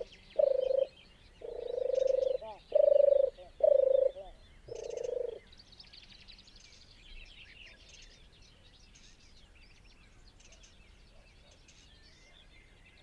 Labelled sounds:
European Turtle Dove (Streptopelia turtur)
- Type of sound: song